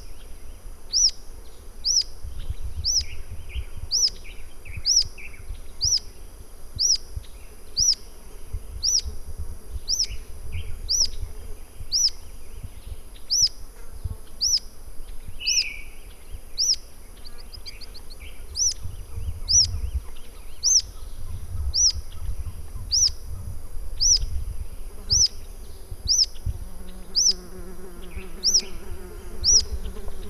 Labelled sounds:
Rough-legged Tyrannulet (Phyllomyias burmeisteri)
- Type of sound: song